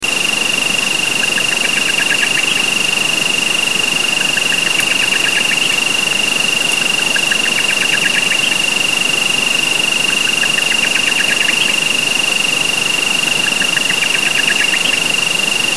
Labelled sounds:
Buff-collared Nightjar (Antrostomus ridgwayi)
- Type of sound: song
- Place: Proctor Road, Pima, Arizona, United States
- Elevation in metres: 1300
- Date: 2013-05-26 00:15
- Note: I amplified this recording slightly. This bird was calling from Madera Canyon Wash just north of Proctor Rd campsite #7. There was a full moon and almost no wind. The bird called almost continuously for about 30 minutes. This recording made with my iPhone 4 with the Blue FiRe app. We saw the bird perched in a tree down in the wash; we could not see much of the bird other than eyeshine and a nightjar-type posture. We saw it flycatch once - I am confident it was not a mockingbird or one of the other birds than can sound like a BCNI (e.g., dawn song of Vermilion Flycatcher)